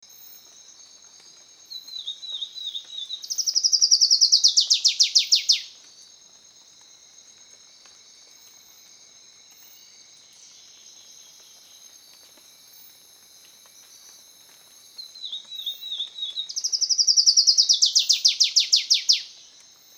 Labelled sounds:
Buff-rumped Warbler (Myiothlypis fulvicauda)
- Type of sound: song
- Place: Anchicayá Nature Camp, Colombia
- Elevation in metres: 850
- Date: 2018-11-18 05:30